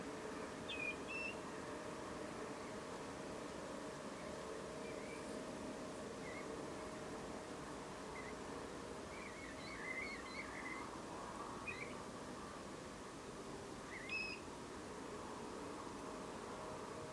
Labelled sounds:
European Golden Plover (Pluvialis apricaria)
- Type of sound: nocturnal flight call
- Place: Elvington, York, England, United Kingdom
- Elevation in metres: 10
- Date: 2022-09-26 02:30